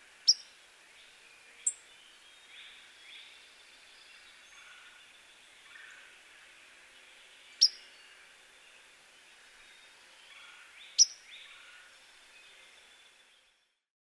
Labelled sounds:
White-throated Sparrow (Zonotrichia albicollis)
- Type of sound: call